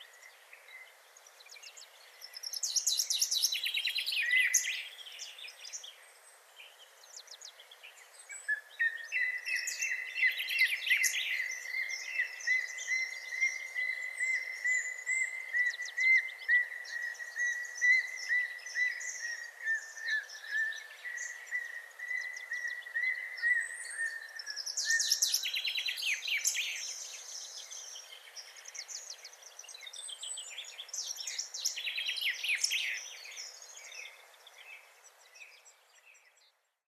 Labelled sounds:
Greater Spotted Eagle (Clanga clanga)